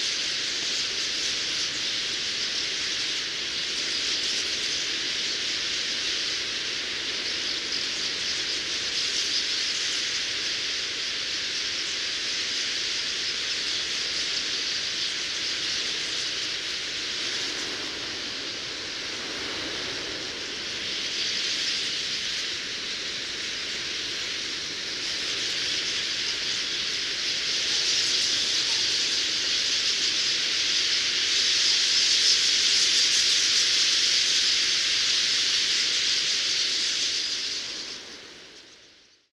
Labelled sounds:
Brambling (Fringilla montifringilla)
- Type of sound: call